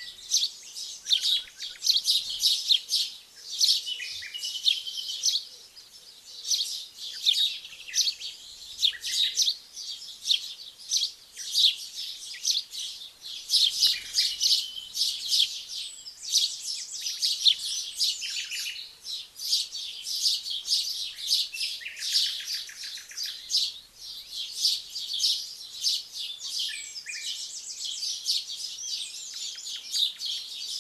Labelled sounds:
House Sparrow (Passer domesticus)